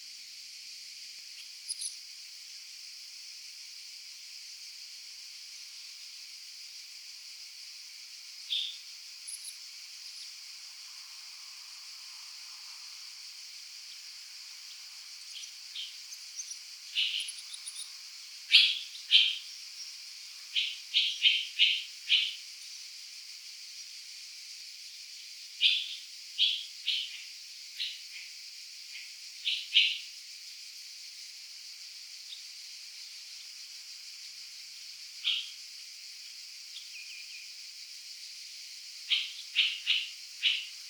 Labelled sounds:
Barn Swallow (Hirundo rustica)